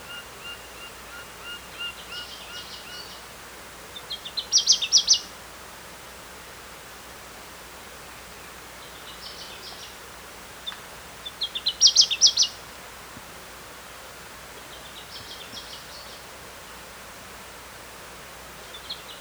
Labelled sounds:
Papuan Scrubwren (Aethomyias papuensis)
- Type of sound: song